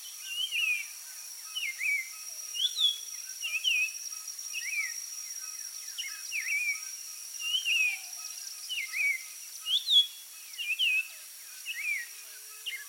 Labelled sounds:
Buff-throated Saltator (Saltator maximus)
- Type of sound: song